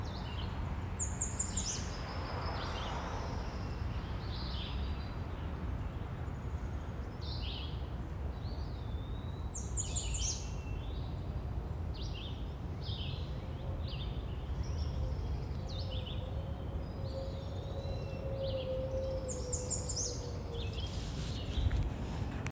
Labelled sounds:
American Redstart (Setophaga ruticilla)
- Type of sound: song
- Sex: male
- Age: adult
- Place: Fort Bunker Hill Park, United States
- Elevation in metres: 70
- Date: 2023-05-16 7:21
- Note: A tiny urban park that is excellent during migration